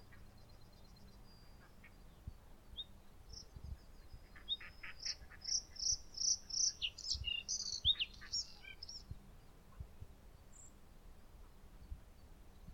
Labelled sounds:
Bluethroat (Luscinia svecica)
- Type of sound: song